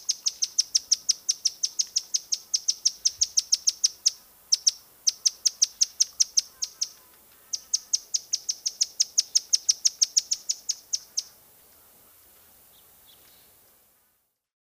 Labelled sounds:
Verdin (Auriparus flaviceps)
- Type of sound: call